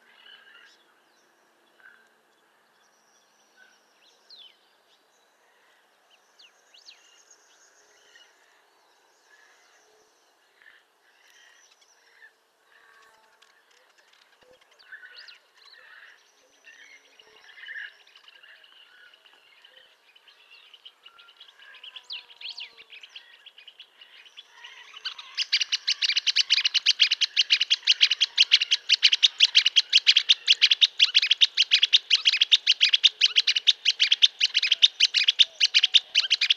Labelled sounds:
Greater Wagtail-Tyrant (Stigmatura budytoides)